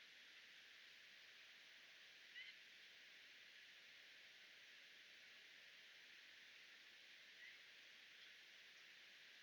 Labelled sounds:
Black-winged Stilt (Himantopus himantopus)
- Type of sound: nocturnal flight call
- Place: Garraf (near Vilanova i la Geltrú), Barcelona, Catalunya, Spain
- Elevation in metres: 20
- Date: 2020-03-15 01:00